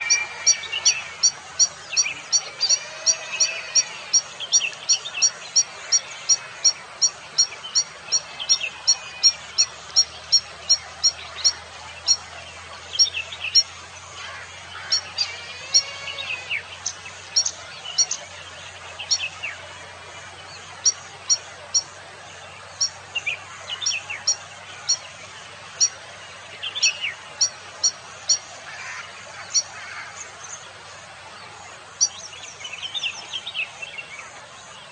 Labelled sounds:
Broad-tailed Grassbird (Schoenicola platyurus)
- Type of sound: alarm call, call
- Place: Kattampally, India
- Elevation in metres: 20
- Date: 2023-02-10 07:30